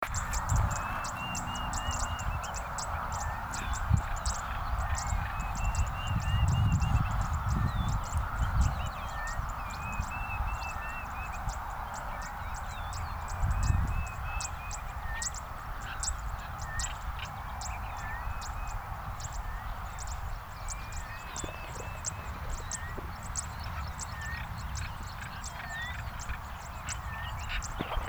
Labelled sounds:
Zitting Cisticola (Cisticola juncidis)
- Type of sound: call
- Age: adult
- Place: Grassland area near Marianne ave, Centurion, Gauteng, South Africa
- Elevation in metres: 1400
- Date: 2020-12-17 08:30